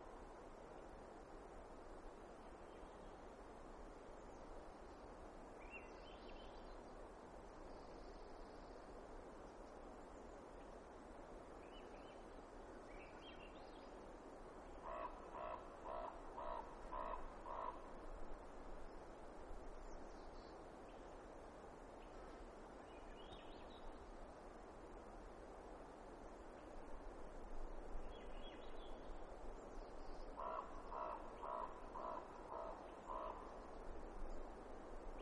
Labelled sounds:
Northern Raven (Corvus corax)
- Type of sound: call